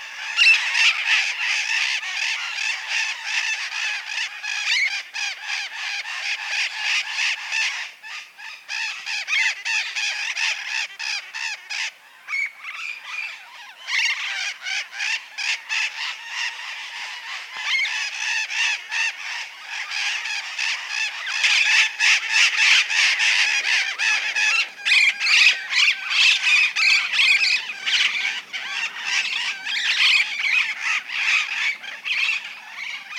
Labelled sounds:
Slender-billed Parakeet (Enicognathus leptorhynchus)